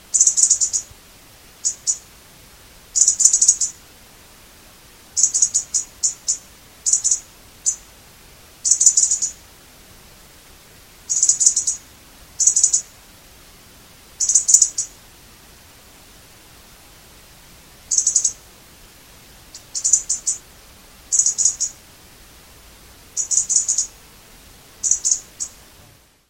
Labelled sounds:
European Robin (Erithacus rubecula)
- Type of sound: call